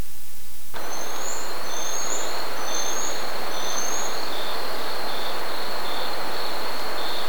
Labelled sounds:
Moustached Puffbird (Malacoptila mystacalis)
- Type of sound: song
- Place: Parque Regional Barbas-Bremen, Filandia, Quindio. Sector Barbas, Colombia
- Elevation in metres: 1900
- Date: 2008-01-15 07:10
- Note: Ref: OHM021A 2115